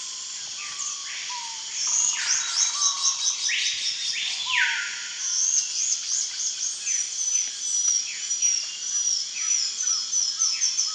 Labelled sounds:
White-eyed Stipplethroat (Epinecrophylla leucophthalma)